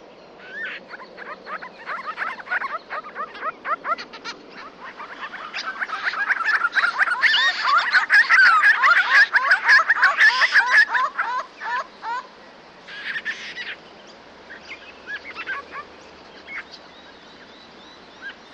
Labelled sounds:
Grey-crowned Babbler (Pomatostomus temporalis)
- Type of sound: song